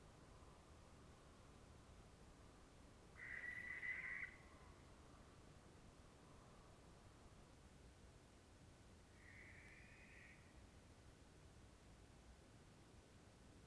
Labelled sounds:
Western Barn Owl (Tyto alba)
- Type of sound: nocturnal flight call
- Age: adult
- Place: Scaldwell, Northamptonshire, United Kingdom
- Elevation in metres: 110
- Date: 2021-03-23 00:45
- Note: Zoom H1 and parabolic